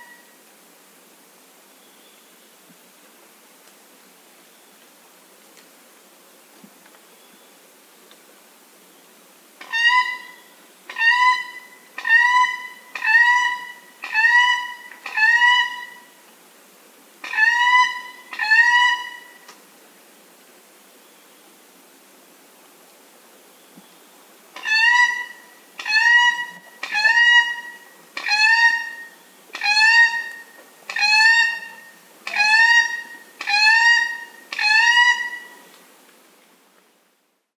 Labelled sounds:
Plate-billed Mountain Toucan (Andigena laminirostris)